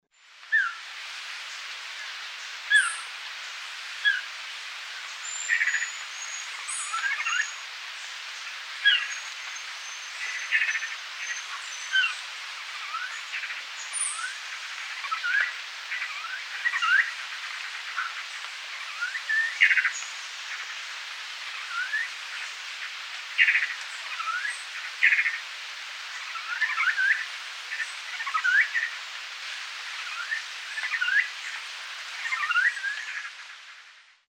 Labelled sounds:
Bicolored Antvireo (Dysithamnus occidentalis)
- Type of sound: call
- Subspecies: punctitectus
- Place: Napo: 'Cabañas San Isidro', 1-2 km SW Cosanga, Ecuador
- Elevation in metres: 2050